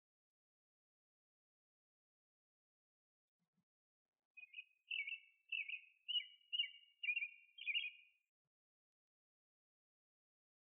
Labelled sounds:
Black-billed Thrush (Turdus ignobilis)
- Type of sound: song
- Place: Finca La Porcelana 1 y 2, Vda Brisas del Agua Blanca, Piñuña Negro, Puerto Leguízamo, Putumayo, Colombia
- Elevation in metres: 231
- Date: 2019-03-19 11:30